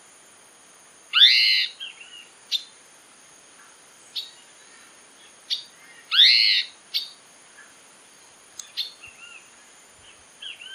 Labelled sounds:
Lesser Kiskadee (Philohydor lictor)
- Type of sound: song
- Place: Araguaína, State of Tocantins Campus UFT, Brazil
- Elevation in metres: 260
- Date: 2019-07-18 16:31